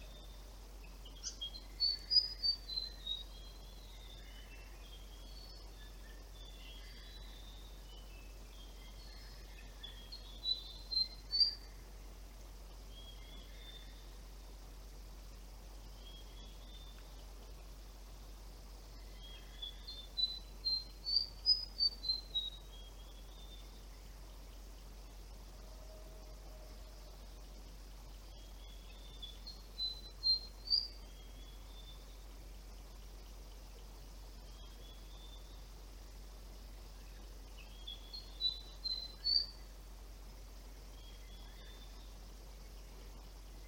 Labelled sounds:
White-throated Fantail (Rhipidura albicollis)